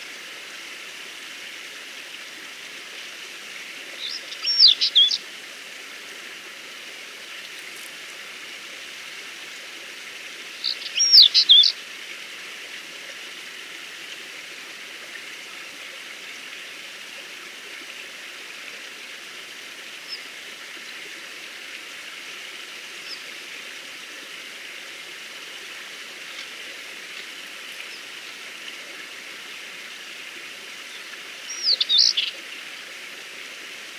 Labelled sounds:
African Stonechat (Saxicola torquatus)
- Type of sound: song